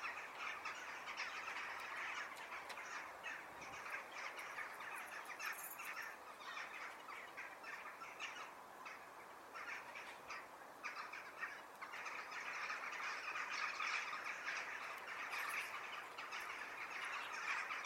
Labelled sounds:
Western Jackdaw (Coloeus monedula)